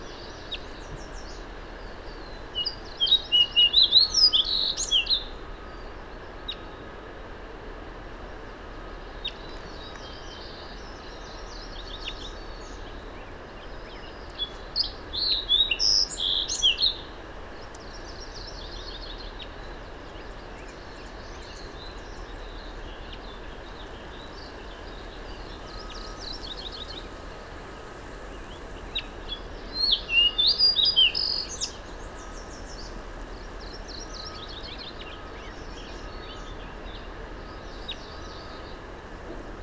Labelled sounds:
Slate-colored Fox Sparrow (Passerella schistacea)
- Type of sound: song
- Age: adult
- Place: Lamoille Canyon, Ruby Mountains, Elko County, Nevada, United States
- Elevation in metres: 2200
- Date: 2021-06-18 10:00
- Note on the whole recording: Recording is normalized. Aspen and Mountain Mahogany woodland that was burned 2 years ago and now consist of dense aspen scrub and dead mahogany